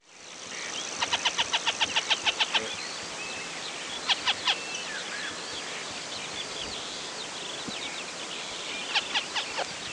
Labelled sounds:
Montagu's Harrier (Circus pygargus)
- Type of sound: call
- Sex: male
- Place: Obnitsa, Võru maakond, Estonia
- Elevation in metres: 100
- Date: 2020-06-28 05:00